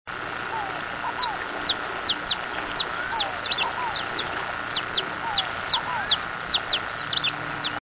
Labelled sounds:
Saffron Finch (Sicalis flaveola)
- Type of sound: song
- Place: São José da Barra, MG, Brazil
- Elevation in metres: 920